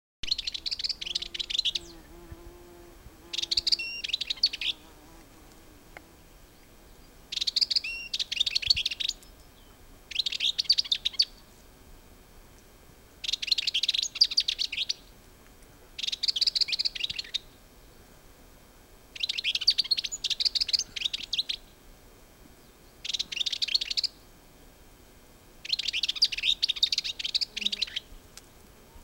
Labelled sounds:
Rüppell's Warbler (Curruca ruppeli)
- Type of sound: song
- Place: Korkuteli, Antalya, Turkey
- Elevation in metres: 700
- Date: 2011-05-27 09:00